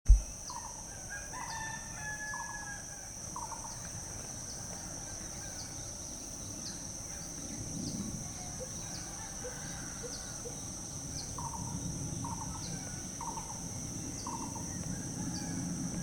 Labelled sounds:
Lesser Coucal (Centropus bengalensis)
- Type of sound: song
- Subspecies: sarasinorum
- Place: Peliatan, Gianyar, Bali, Indonesia
- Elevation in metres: 170
- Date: 2015-09-25 09:00